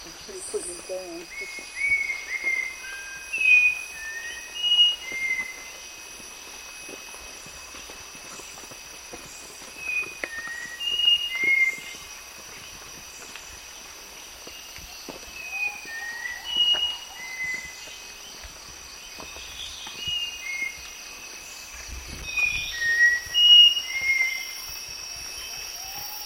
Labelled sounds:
Sooty-capped Babbler (Malacopteron affine)
- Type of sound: call, song
- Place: Paya Maga, Sarawak, Borneo, Malaysia
- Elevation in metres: 1200
- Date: 2014-11-01 07:30